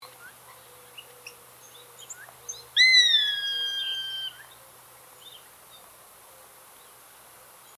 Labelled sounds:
Grey Hawk (Buteo plagiatus)
- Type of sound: call
- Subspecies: arizonae
- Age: adult
- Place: Date Creek Ranch (Private), Yavapai County, Arizona, United States
- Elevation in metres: 900
- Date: 2022-04-17 06:00
- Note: About 80m away in desert riparian with many large cottonwoods